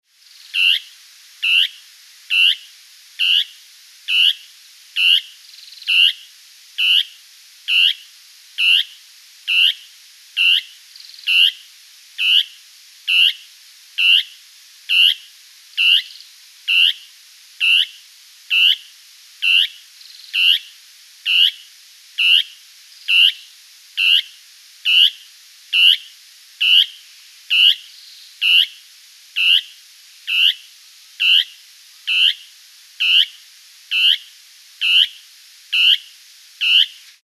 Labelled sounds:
Dusky Tapaculo (Scytalopus fuscus)
- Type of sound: song
- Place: San Francisco-Los Bronces, Region Metropolitana, Chile
- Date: 2006-09-23